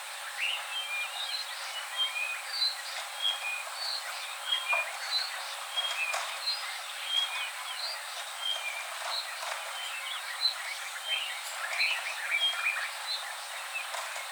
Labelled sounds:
Black-lored Cisticola (Cisticola nigriloris)
- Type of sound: song
- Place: Udekwa Ranger post, Udzungwa mts, Tanzania
- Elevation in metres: 1449
- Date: 2018-10-31 06:08